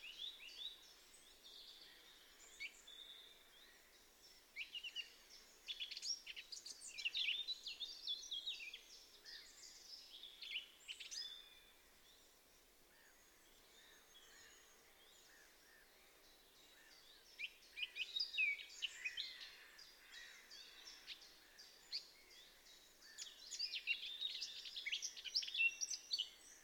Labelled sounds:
Eurasian Blackcap (Sylvia atricapilla)
- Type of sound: song